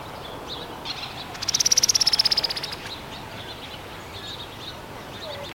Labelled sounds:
Brown-headed Cowbird (Molothrus ater)
- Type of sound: call
- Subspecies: artemisiae
- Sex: female
- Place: Mather Lake, Sacramento County, California, United States
- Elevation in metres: 40
- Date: 2016-07-03 08:00